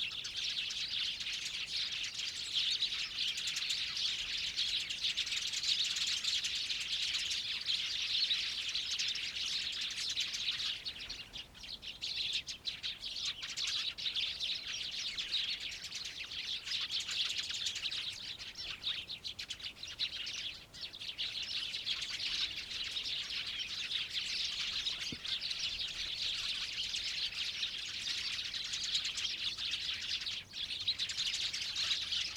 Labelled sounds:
Eurasian Tree Sparrow (Passer montanus)